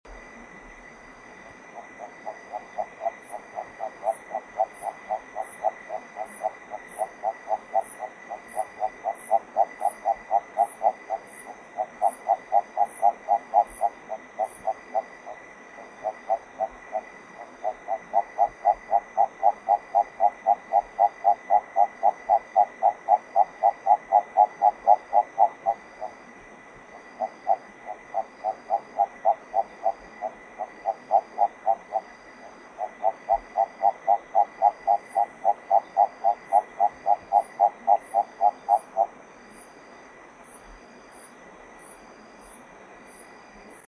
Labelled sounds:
Pauraque (Nyctidromus albicollis)
- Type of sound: call
- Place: Hotel Valle Escondido, Costa Rica
- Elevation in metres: 400
- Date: 2002-07-18 3:00